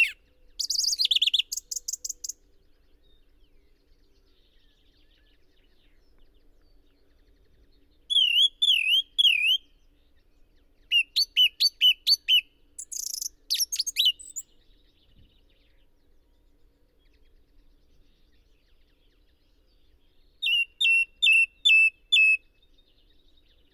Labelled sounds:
Song Thrush (Turdus philomelos)
- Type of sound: song